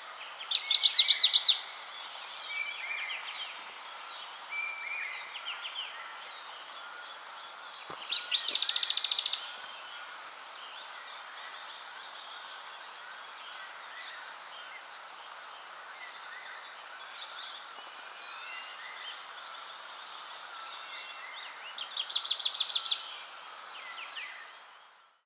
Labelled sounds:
Grey-crowned Warbler (Phylloscopus tephrocephalus)
- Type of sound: song